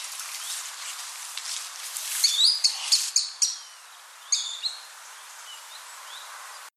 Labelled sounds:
Green Sandpiper (Tringa ochropus)
- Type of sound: flight call
- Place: Pléhédel, Côtes-d'Armor, Bretagne, France
- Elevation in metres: 100
- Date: 2020-07-24 11:30